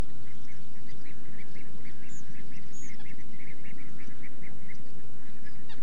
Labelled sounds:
Tree Pipit (Anthus trivialis)
- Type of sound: flight call
- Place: Carne, Wexford, County Wexford, Ireland
- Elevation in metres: 0
- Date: 2022-08-27 07:05